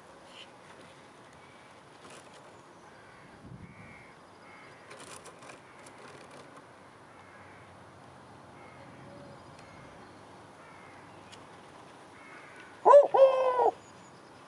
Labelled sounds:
Eurasian Collared Dove (Streptopelia decaocto)